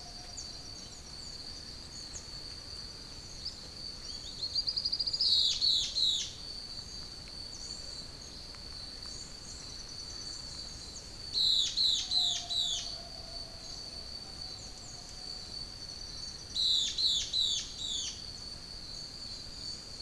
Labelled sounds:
Euler's Flycatcher (Lathrotriccus euleri)
- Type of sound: song
- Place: Marliéria, Marliéria, Minas Gerais, Brazil
- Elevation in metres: 550
- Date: 2015-05-09 10:00